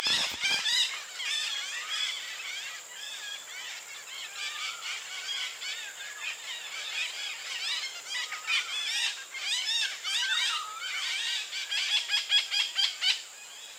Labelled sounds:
Red-breasted Parakeet (Psittacula alexandri)
- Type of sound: call
- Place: Kranji Marshes, Singapore
- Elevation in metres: 10
- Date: 2023-03-19 09:17
- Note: one pair seen